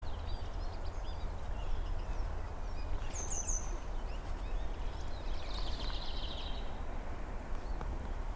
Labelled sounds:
Grey Wagtail (Motacilla cinerea)
- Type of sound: song
- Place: Noyabrsk, Gorod Noyabr'sk, Yamalo-Nenetskiy, Russian Federation
- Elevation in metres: 100
- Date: 2018-06-03 13:30